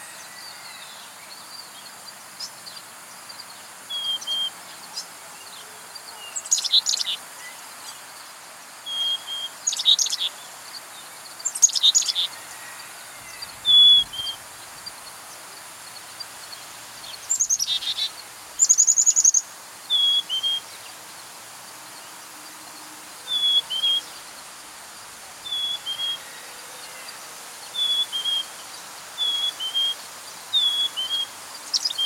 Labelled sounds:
Black-capped Chickadee (Poecile atricapillus)